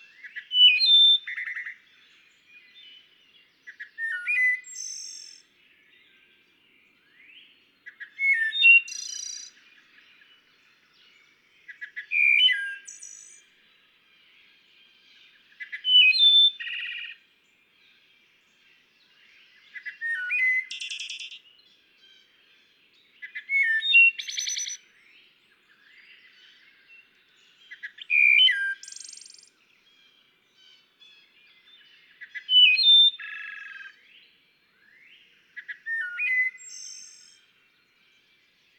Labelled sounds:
Wood Thrush (Hylocichla mustelina)
- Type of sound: dawn song